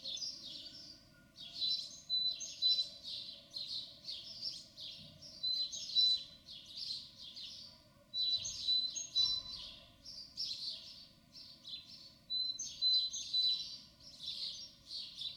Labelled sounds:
House Sparrow (Passer domesticus)